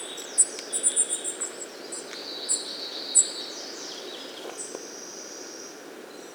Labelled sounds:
Dark-sided Flycatcher (Muscicapa sibirica)
- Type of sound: call
- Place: Murino, Slyudyansky District, Irkutskaya oblast', Russian Federation
- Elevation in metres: 460
- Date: 2019-06-19 14:00